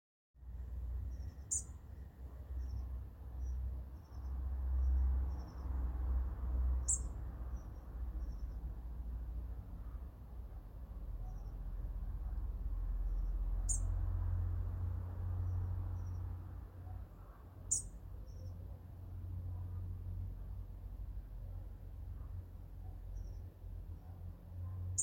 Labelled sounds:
Dunnock (Prunella modularis)
- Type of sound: call
- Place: San Giovanni in Fiore, Provincia di Cosenza, Calabria, Italy
- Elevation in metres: 1000
- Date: 2021-11-19 16:21